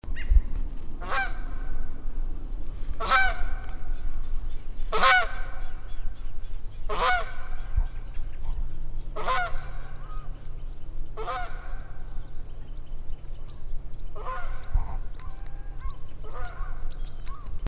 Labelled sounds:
Canada Goose (Branta canadensis)
- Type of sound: call
- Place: Rocky Point Bird Observatory, Metchosin, Vancouver Island, BC, Canada
- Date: 2012-10-01 07:39